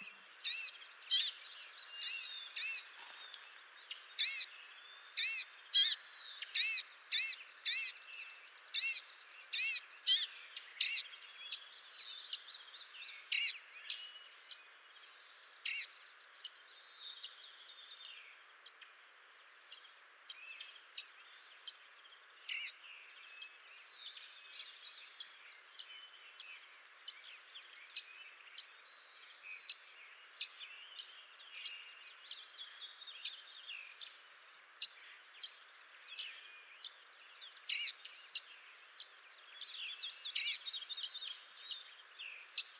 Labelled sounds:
Blue-grey Gnatcatcher (Polioptila caerulea)